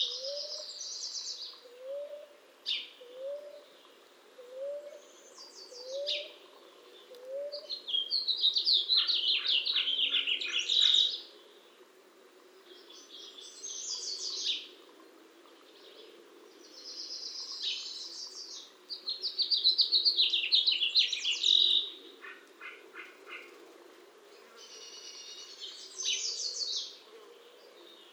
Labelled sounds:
Common Ground Dove (Columbina passerina)
- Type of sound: song